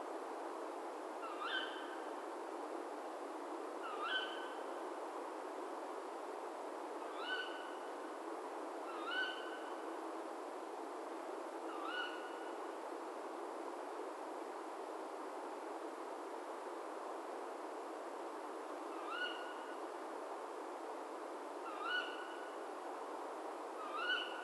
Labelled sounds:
Tawny Owl (Strix aluco)
- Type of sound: call